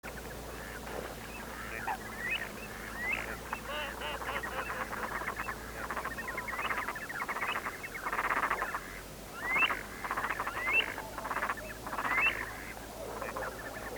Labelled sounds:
Falcated Duck (Mareca falcata)
- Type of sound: call
- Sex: male
- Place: Sibirtsevo, Chernigovskiy rayon, Primorskiy kray, Russian Federation
- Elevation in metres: 70
- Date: 2015-04-24 22:30